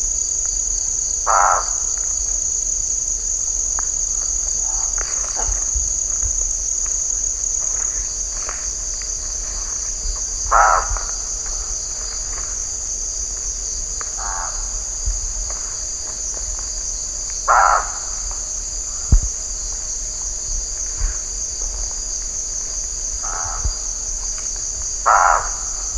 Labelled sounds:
Moluccan Scops Owl (Otus magicus)
- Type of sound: call